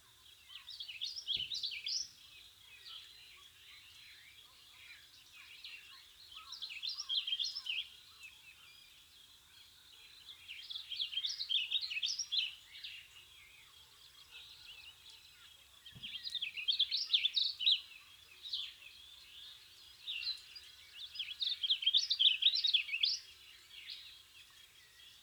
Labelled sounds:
Warbling Vireo (Vireo gilvus)
- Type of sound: song